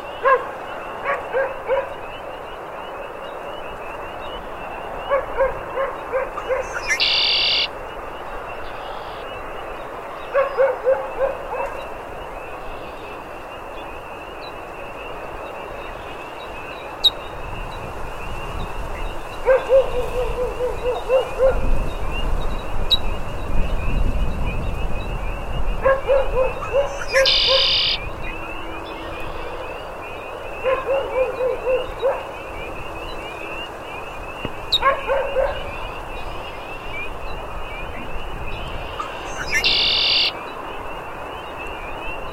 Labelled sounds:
Red-winged Blackbird (Agelaius phoeniceus)